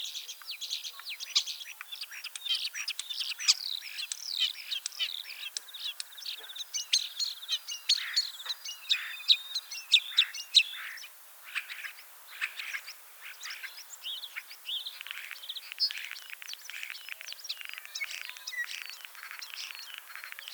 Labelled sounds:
Common Starling (Sturnus vulgaris)